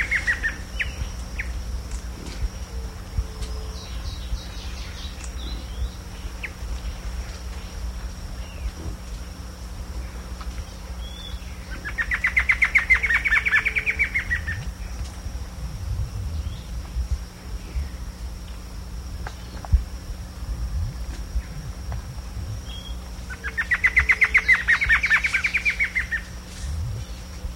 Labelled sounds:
Large-billed Antwren (Herpsilochmus longirostris)
- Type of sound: song